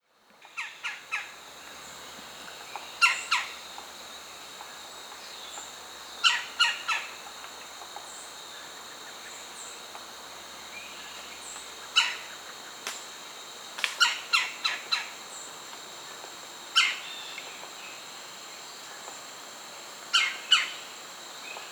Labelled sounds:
Red-bellied Woodpecker (Melanerpes carolinus)
- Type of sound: call
- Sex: male
- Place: Nelson Lake Marsh Reserve, Kane County, Illinois, United States
- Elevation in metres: 220
- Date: 2017-10-09 14:50
- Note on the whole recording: tapping in background was likely a Downy Woodpecker seen a few minutes earlier